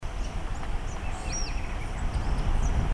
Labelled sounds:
Rufous-margined Antwren (Herpsilochmus rufimarginatus)
- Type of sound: song
- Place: Praia do Felix, Ubatuba, Sao Paulo, Brazil
- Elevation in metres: 2
- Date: 2004-02-17 08:00